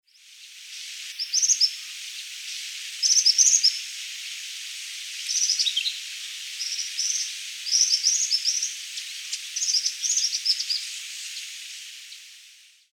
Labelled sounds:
Bar-winged Flycatcher-shrike (Hemipus picatus)
- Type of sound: call
- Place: Top Slip, Indira Gandhi National Park, Coimbatore, Tamil Nadu, India
- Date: 2004-12-22